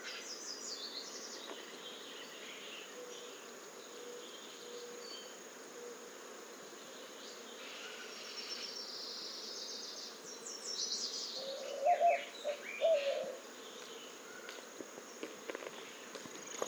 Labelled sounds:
White-winged Dove (Zenaida asiatica)
- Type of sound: song